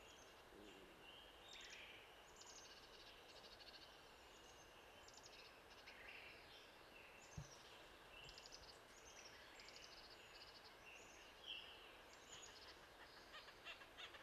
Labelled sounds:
Acorn Woodpecker (Melanerpes formicivorus)